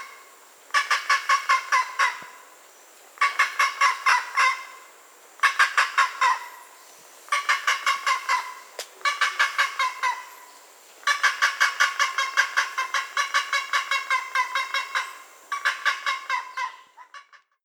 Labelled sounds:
Red-throated Caracara (Ibycter americanus)
- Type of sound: call